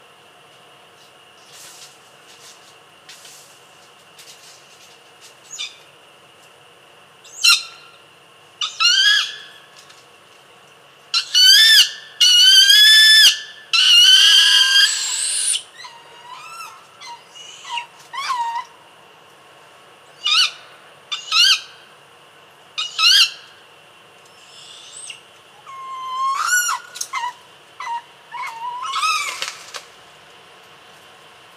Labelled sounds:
Tawny Owl (Strix aluco)
- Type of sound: call, subsong
- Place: Montpellier, Hérault, Occitanie, France
- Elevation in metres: 40
- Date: 2022-07-27 00:18